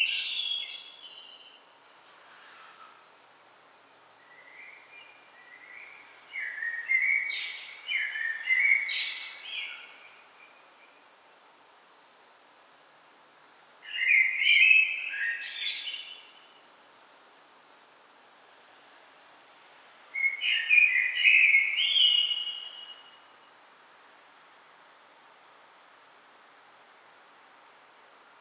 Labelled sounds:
Common Blackbird (Turdus merula)
- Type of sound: song